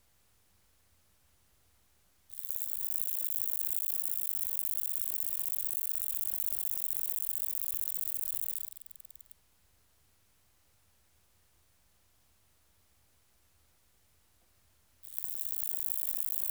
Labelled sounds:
Long-winged Conehead (Conocephalus fuscus)
- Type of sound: calling song